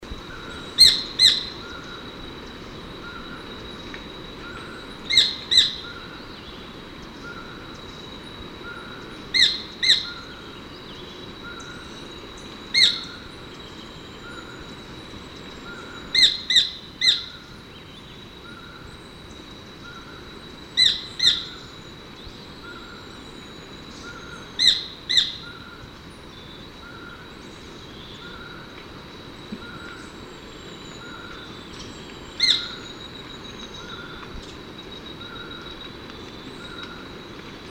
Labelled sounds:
Black-billed Treehunter (Thripadectes melanorhynchus)
- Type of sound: call
- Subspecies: melanorhynchus
- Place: Napo: km 11.6 Narupa-Loreto road, Ecuador
- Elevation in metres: 1350
- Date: 1991-12-17 06:30